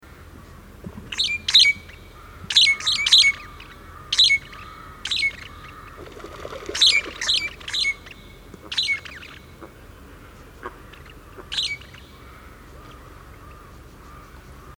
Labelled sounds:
Green Rosella (Platycercus caledonicus)
- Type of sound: call
- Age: adult
- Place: Eugenana, Devonport City Council, Tasmania, Australia
- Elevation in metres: 30
- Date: 2020-06-11 10:30